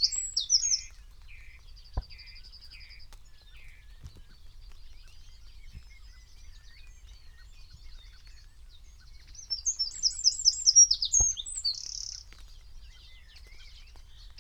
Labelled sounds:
Eurasian Wren (Troglodytes troglodytes)
- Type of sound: song